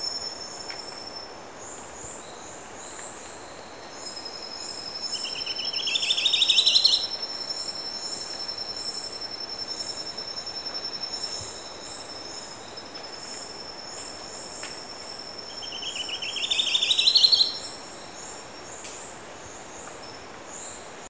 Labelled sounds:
Wedge-billed Woodcreeper (Glyphorynchus spirurus)
- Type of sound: song